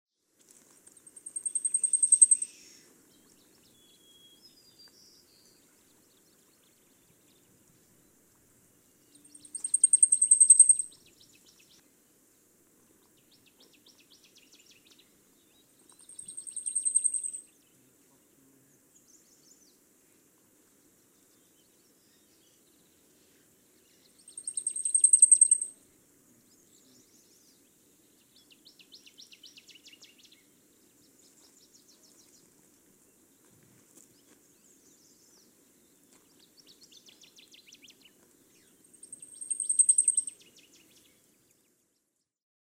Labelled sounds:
Blackpoll Warbler (Setophaga striata)
- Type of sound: song
- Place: Kougarok road, Nome, Alaska, United States
- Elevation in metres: 40
- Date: 2016-05-31 16:00